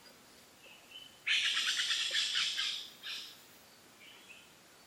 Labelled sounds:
Yellow-rumped Cacique (Cacicus cela)
- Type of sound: song
- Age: adult
- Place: Sinop, Cascalheiras - Mato Grosso, Brazil
- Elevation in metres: 340
- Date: 2022-09-22 8:27
- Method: in the hand